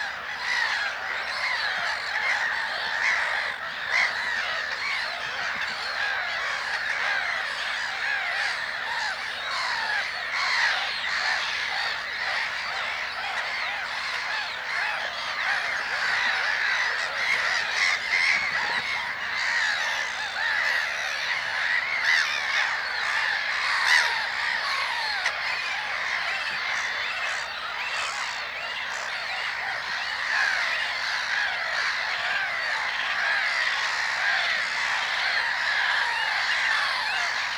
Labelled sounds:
Black-headed Gull (Chroicocephalus ridibundus)
- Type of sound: call